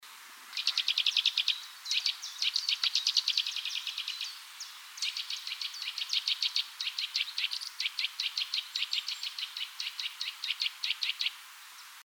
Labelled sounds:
Eurasian Nuthatch (Sitta europaea)
- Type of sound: call
- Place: Meadow Nannhofen, Oberbayern, Bayern, Germany
- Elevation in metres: 550
- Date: 2017-04-29 18:00